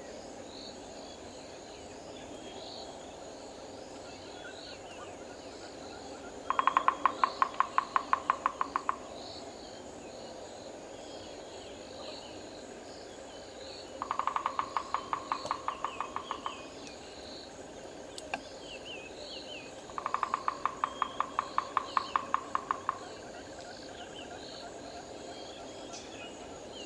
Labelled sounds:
Bearded Woodpecker (Chloropicus namaquus)
- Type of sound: drumming